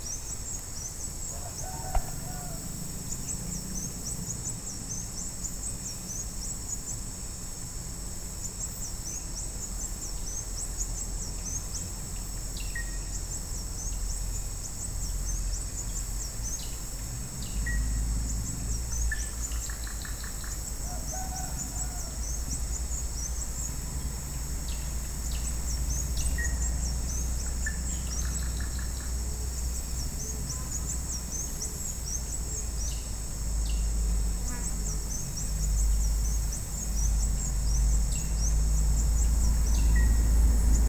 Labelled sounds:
Crimson Sunbird (Aethopyga siparaja)
- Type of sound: song